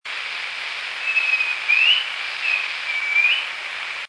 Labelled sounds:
Brown-winged Schiffornis (Schiffornis turdina)
- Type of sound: song
- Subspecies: intermedia
- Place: Estação Ecológica de Murici, Alagoas, Brazil
- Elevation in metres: 550
- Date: 2003-08-17 10:00
- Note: Interior of humid forest